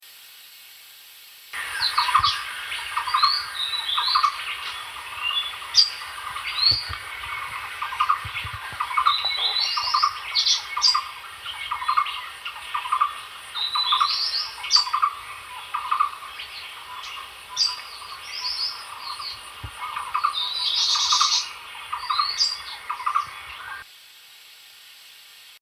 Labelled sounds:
Alström's Warbler (Phylloscopus soror)
- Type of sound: call
- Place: South Annam, Vietnam